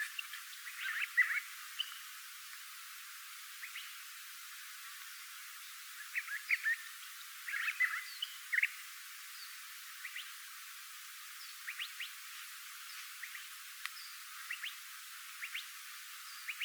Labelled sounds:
Curve-billed Thrasher (Toxostoma curvirostre)
- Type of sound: song
- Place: Tucson, Pima County, Arizona, United States
- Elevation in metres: 800
- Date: 2017-03-26 17:30